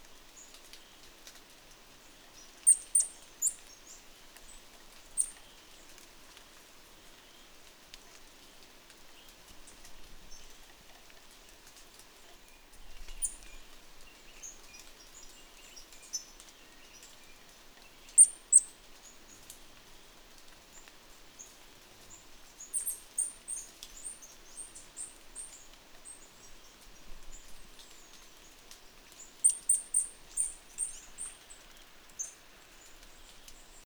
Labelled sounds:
Star-chested Treerunner (Margarornis stellatus)
- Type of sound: song? and calls